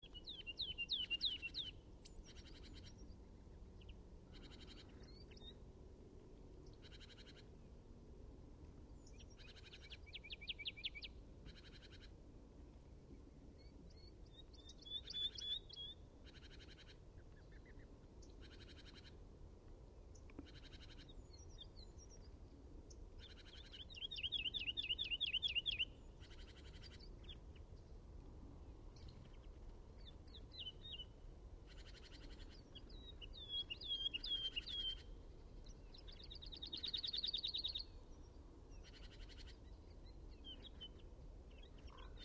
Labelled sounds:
Woodlark (Lullula arborea)
- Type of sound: song
- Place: Uppsala, Uppsala län, Sweden
- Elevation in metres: 45
- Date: 2015-03-14 09:00
- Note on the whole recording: Just arrived-song in springtime